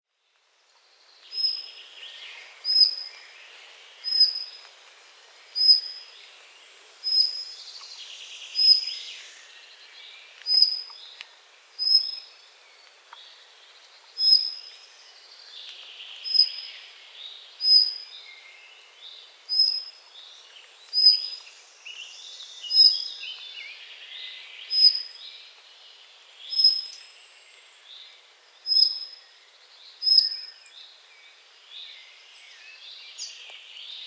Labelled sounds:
Collared Flycatcher (Ficedula albicollis)
- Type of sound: call, song
- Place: Naturpark Stromberg-Heuchelberg, Baden-Württemberg, Germany
- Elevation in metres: 380
- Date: 2014-05-02